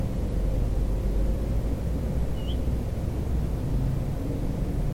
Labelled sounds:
Veery (Catharus fuscescens)
- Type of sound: flight call, nocturnal flight call
- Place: Dover, Kent County, Delaware, United States
- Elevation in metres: 10
- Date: 2016-05-13 23:30